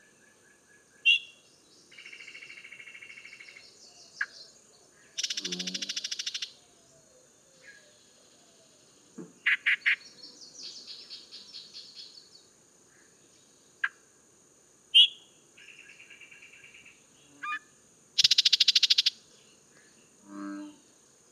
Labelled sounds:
Yellow-breasted Chat (Icteria virens)